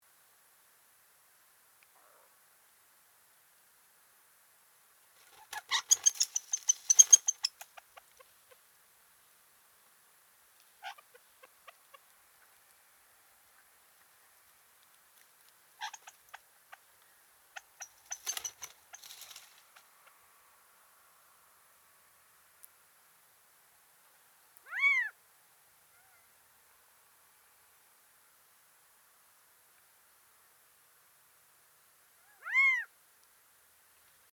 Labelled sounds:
Gambel's Quail (Callipepla gambelii)
- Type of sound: alarm call, song
- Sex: male
- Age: adult
- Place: Cibola, La Paz County, Arizona, United States
- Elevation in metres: 70
- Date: 2020-04-21 08:00
- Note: About 5m away in mesquite scrub. Recorded with Tascam DR-100MKIII